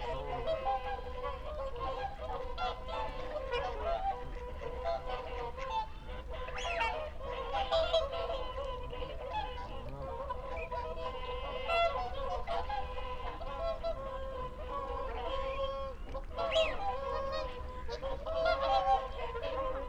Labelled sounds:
Whooper Swan (Cygnus cygnus)